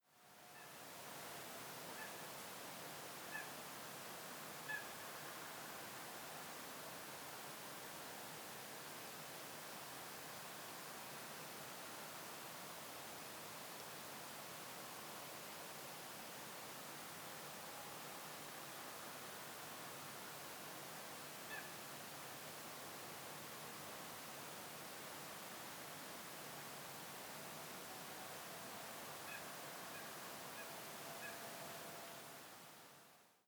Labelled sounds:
Eurasian Coot (Fulica atra)
- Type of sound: flight call, nocturnal flight call
- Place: Tarnos, Landes, Nouvelle-Aquitaine, France
- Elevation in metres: 40
- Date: 2019-02-08 04:00